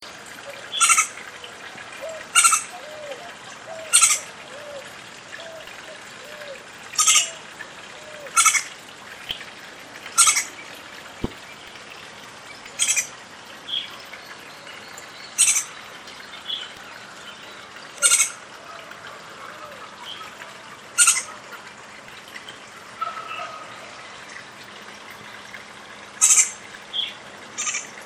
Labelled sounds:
Crimson-crested Woodpecker (Campephilus melanoleucos)
- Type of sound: song
- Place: Reserva do Setor Sítio de Recreio Caraíbas-Goiânia, Goiás, Brazil
- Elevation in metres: 750
- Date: 2019-06-24 7:02